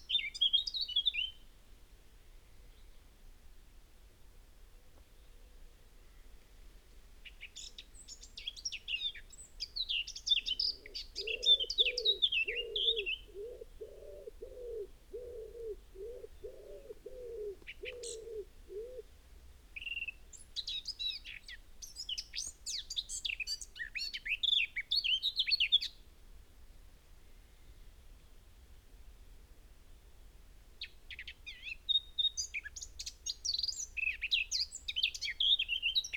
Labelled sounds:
Eurasian Blackcap (Sylvia atricapilla)
- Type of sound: song